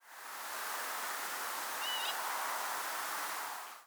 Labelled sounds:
Northern Lapwing (Vanellus vanellus)
- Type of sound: nocturnal flight call
- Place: Tartu, Tartu City, Tartu maakond, Estonia
- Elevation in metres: 70
- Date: 2023-09-03 23:30
- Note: Lapwing?